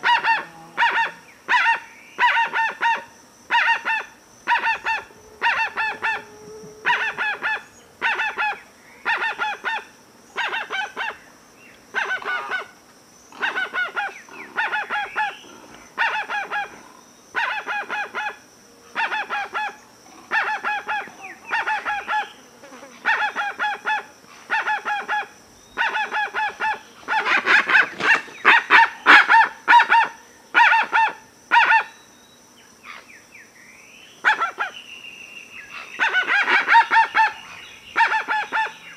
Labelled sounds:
Chestnut-bellied Guan (Penelope ochrogaster)
- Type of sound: alarm call